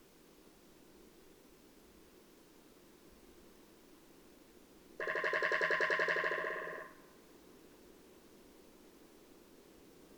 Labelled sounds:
Eurasian Three-toed Woodpecker (Picoides tridactylus)
- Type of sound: drumming